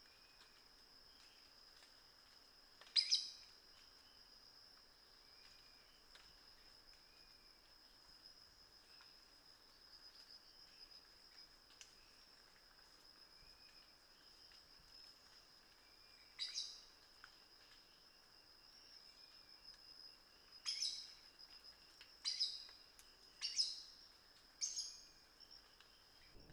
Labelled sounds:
Pale-mandibled Aracari (Pteroglossus erythropygius)
- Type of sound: call